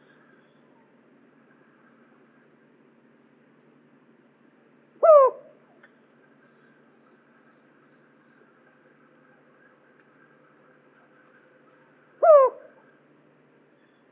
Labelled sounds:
Collared Scops Owl (Otus lettia)
- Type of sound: song